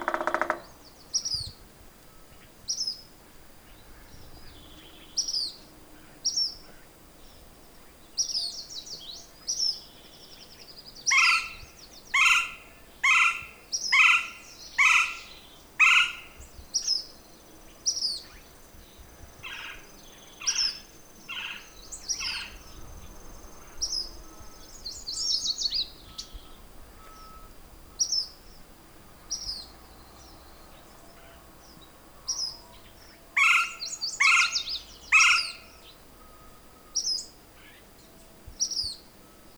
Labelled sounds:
Black Phoebe (Sayornis nigricans)
- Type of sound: song